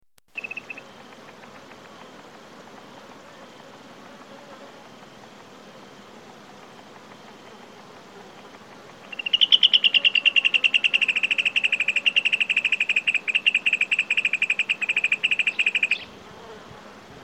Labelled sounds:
Krattrikse (Laterallus viridis)
- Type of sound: Song
- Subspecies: viridis
- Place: Ecuador La Chonta, Zamora-Chinchipe, Ecuador
- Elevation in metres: 1100
- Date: 2010-07-31 11:30